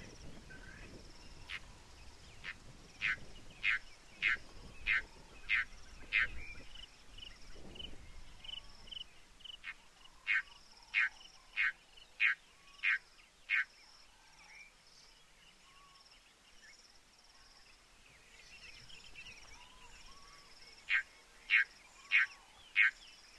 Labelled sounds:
Chinspot Batis (Batis molitor)
- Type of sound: call